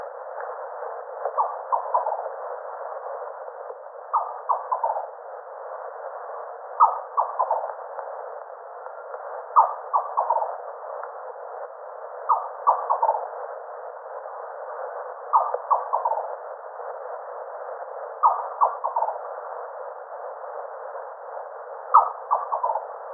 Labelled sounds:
Sulawesi Nightjar (Caprimulgus celebensis)
- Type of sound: song
- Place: Sulawesi: Tangkoko lowlands, Indonesia
- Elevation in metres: 30
- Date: 2018-11-17 19:30